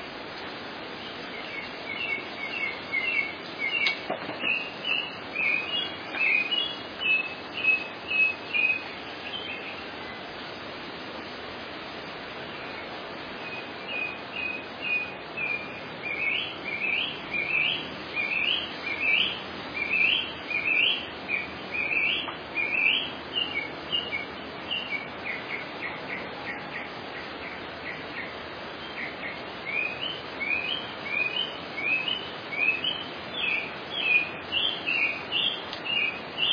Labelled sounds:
African Thrush (Turdus pelios)
- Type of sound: song